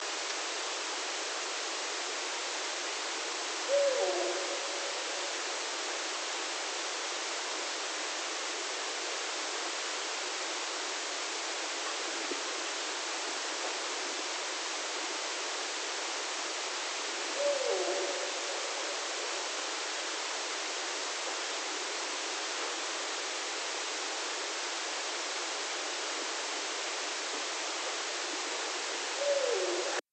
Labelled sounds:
Barred Owl (Strix varia)
- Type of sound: song
- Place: Havelock-Belmont-Methuen (near Harcourt), Peterborough County, Ontario, Canada
- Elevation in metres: 320
- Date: 2014-12-28 6:15
- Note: Single hoot repeated over and over at 12 second intervals. Responded to playback of Saw-Whet Owl on Christmas Bird Count....not sure why I was playing that Owl as it is likely too far North for that species. Barred Owl didn't respond to Barred Owl call when played. Heavily amplified and noisy